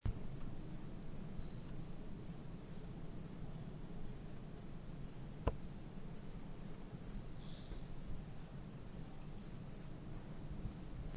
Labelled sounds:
Ashy-throated Warbler (Phylloscopus maculipennis)
- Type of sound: call
- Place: Doi Inthanon, Thailand
- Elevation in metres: 2500
- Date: 2018-11-20 16:00